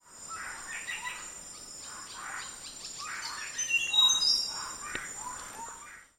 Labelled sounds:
Black Thicket Fantail (Rhipidura maculipectus)
- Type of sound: song
- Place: near Malagufuk, Klasow Valley, Sorong, Papua Barat, Indonesia
- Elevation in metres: 100
- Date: 2017-11-04 11:00